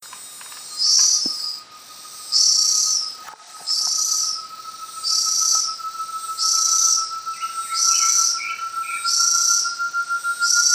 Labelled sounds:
Cryptic Antthrush (Chamaeza meruloides)
- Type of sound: song
- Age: adult
- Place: Itatiaia National Park, Rio de Janeiro, Brazil
- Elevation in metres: 1700
- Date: 2021-09-25 11:32